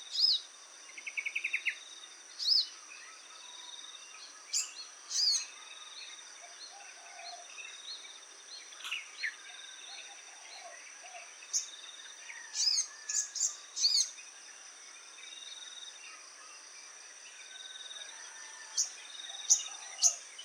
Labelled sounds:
Olive-backed Sunbird (Cinnyris jugularis)
- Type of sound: song